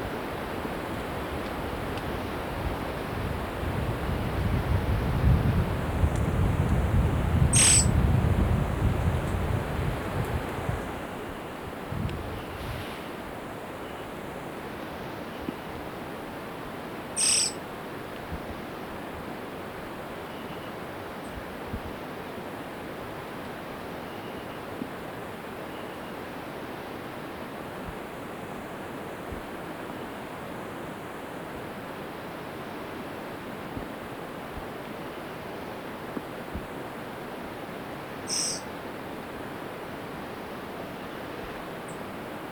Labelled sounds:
Island Thrush (Turdus poliocephalus)
- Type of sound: call